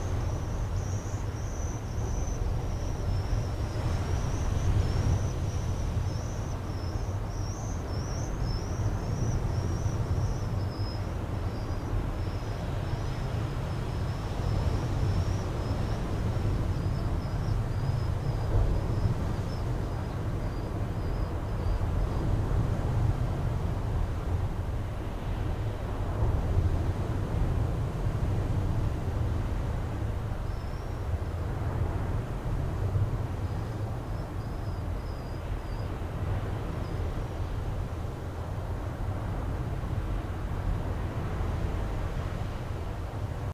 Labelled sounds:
White-rumped Swift (Apus caffer)